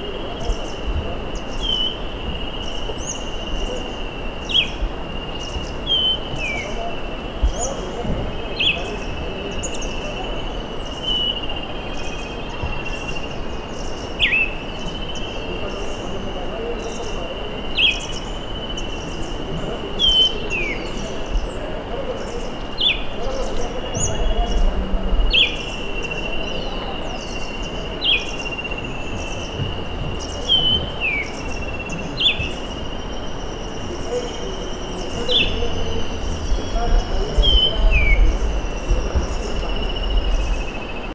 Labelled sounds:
Lesser Violetear (Colibri cyanotus)
- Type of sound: call?